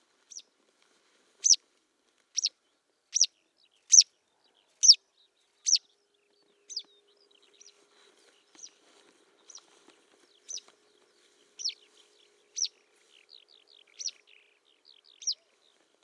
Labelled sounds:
Citrine Wagtail (Motacilla citreola)
- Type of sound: flight call
- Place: Kabansky District, Buryatiya Republits, Russian Federation
- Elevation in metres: 460
- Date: 2019-06-23 05:00